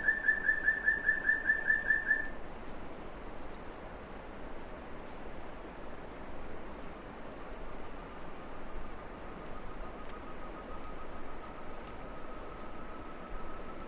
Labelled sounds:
Barred Antthrush (Chamaeza mollissima)
- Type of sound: song